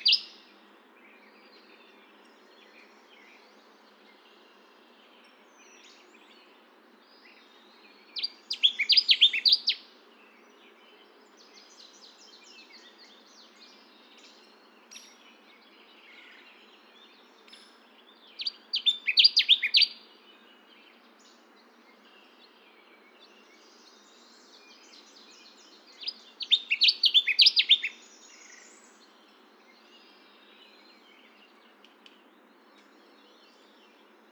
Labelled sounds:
Connecticut Warbler (Oporornis agilis)
- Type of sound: song